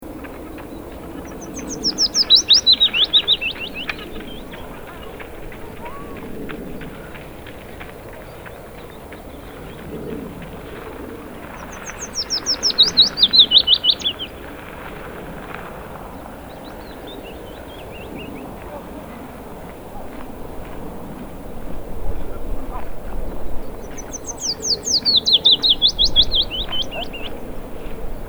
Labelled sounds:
Willow Warbler (Phylloscopus trochilus)
- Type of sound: song
- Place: Harstenhoek, Meijendel, Den Haag, Netherlands
- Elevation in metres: 0
- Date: 2010-04-11 13:00